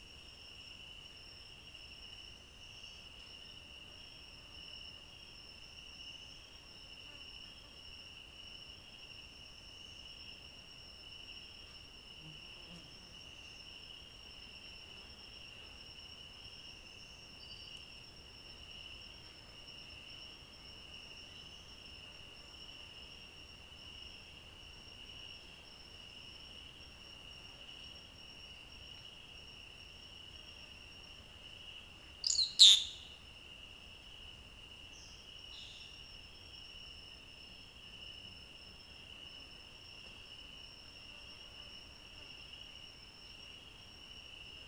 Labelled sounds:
Red-headed Manakin (Ceratopipra rubrocapilla)
- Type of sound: call